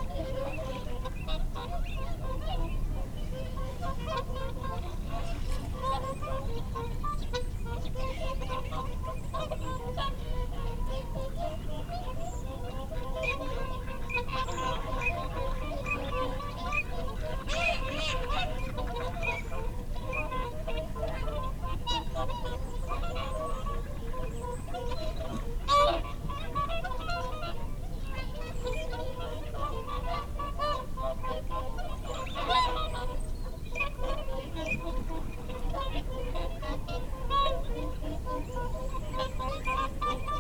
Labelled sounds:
Whooper Swan (Cygnus cygnus)